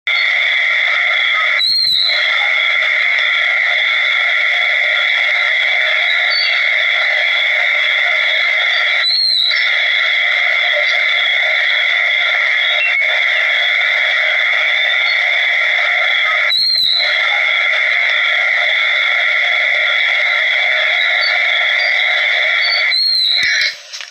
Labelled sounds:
Hooded Antpitta (Grallaricula cucullata)
- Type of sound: song
- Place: Pereira, Risaralda el cedral, Colombia
- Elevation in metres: 2100